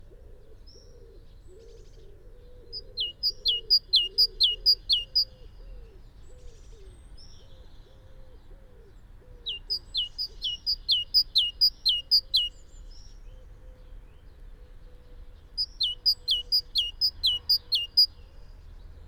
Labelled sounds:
Great Tit (Parus major)
- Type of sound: call, song
- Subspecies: newtoni
- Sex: male
- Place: Ryedale District, (near Helperthorpe), North Yorkshire, England, United Kingdom
- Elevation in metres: 80
- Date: 2019-02-11 07:41
- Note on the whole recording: Great tit song ... call ... not filtered ... parabolic ... background noise ... bird preening ... call change 1:58